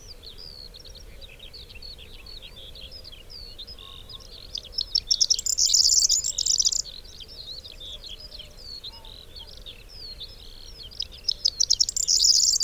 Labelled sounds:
Corn Bunting (Emberiza calandra)
- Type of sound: song